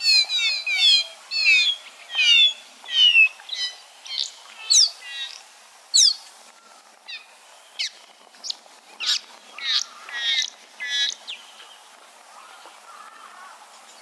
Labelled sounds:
Lesser Striped Swallow (Cecropis abyssinica)